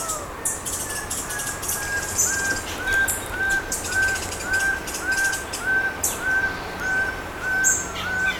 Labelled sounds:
Laughing Falcon (Herpetotheres cachinnans)
- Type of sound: song
- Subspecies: cachinnans
- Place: Tocaima, Cundinamarca, Colombia
- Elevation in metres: 400
- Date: 2018-08-19 10:00